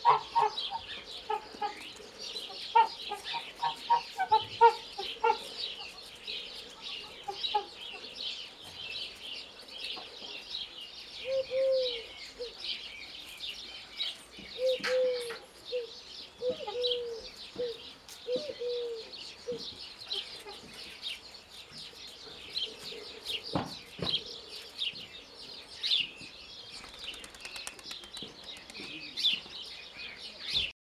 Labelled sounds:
Eurasian Collared Dove (Streptopelia decaocto)
- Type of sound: song